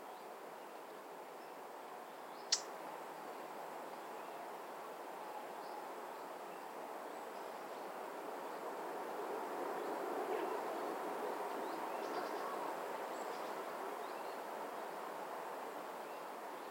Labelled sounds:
Eurasian Blackcap (Sylvia atricapilla)
- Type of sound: alarm call, call
- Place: Bobingen / Schwettinger -in Bayern, Germany
- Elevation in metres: 516
- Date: 2019-09-04